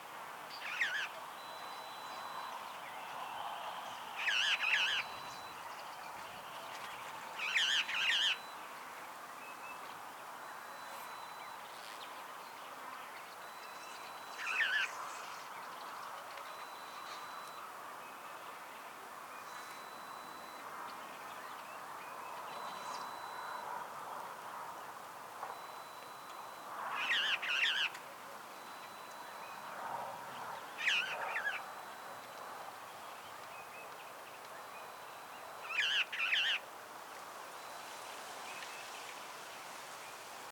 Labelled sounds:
Cape Starling (Lamprotornis nitens)
- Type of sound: call